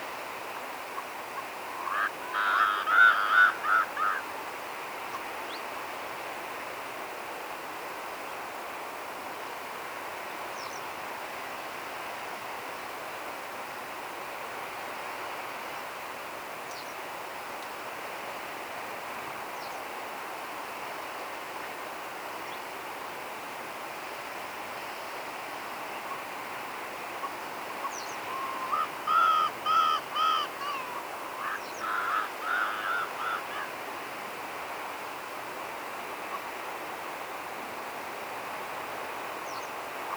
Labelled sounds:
Slender-billed Gull (Chroicocephalus genei)
- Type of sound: song
- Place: Arrondissement d'Arles (near Arles), Bouches-du-Rhone, Provence-Alpes-Côte d'Azur, France
- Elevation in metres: 0
- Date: 2022-04-08 06:00